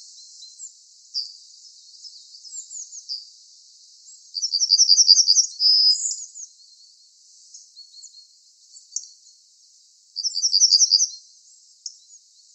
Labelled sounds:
Yellowhammer (Emberiza citrinella)